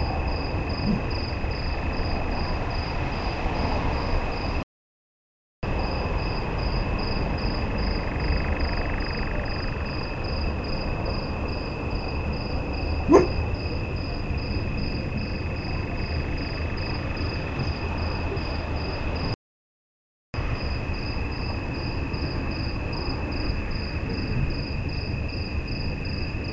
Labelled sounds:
European Nightjar (Caprimulgus europaeus)
- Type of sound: song